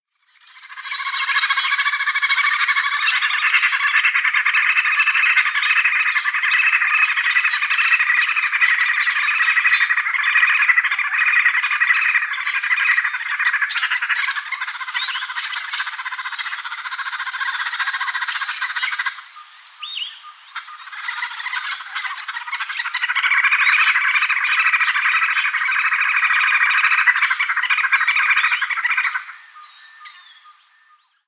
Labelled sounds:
Green Wood Hoopoe (Phoeniculus purpureus)
- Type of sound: call
- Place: Sibuya Private Reserve, Port Alfred, Western District, Eastern Cape, South Africa
- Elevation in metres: 40
- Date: 2017-02-02 06:56
- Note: Noisy chattering from a small flock